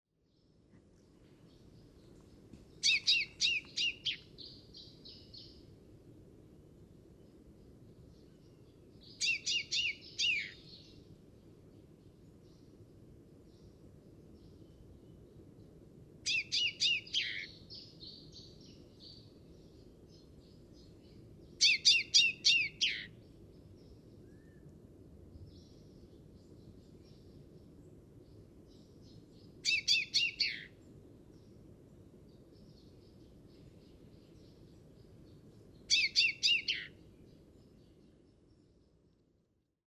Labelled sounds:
Common Chaffinch (Fringilla coelebs)
- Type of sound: call
- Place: Tenerife (near Los Silos), Santa Cruz de Tenerife, Canarias, Spain
- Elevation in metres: 1000
- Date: 2020-02-19 08:30